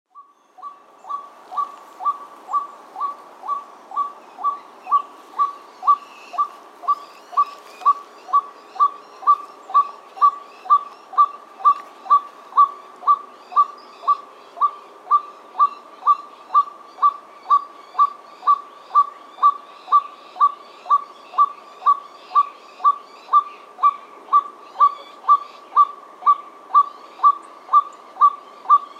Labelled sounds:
White-breasted Waterhen (Amaurornis phoenicurus)
- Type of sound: call
- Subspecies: phoenicurus
- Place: Jiuke Lvzhou Park, Shanghai, China
- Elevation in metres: 0
- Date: 2020-05-09 10:00